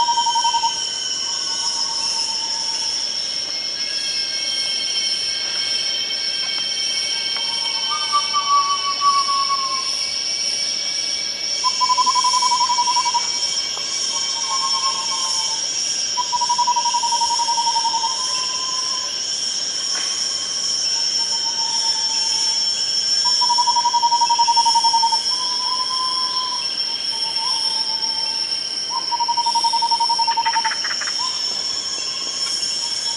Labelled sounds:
Grey-hooded Babbler (Cyanoderma bicolor)